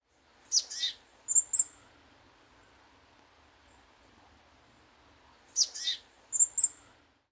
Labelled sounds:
Grey-headed Chickadee (Poecile cinctus)
- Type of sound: call
- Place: Kåddis, Umeå, Västerbottens län, Sweden
- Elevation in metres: 60
- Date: 2022-10-04 14:30